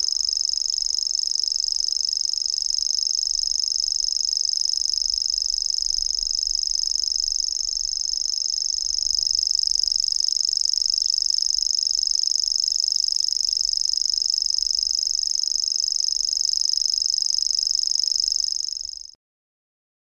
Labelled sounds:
Common Grasshopper Warbler (Locustella naevia)
- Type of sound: song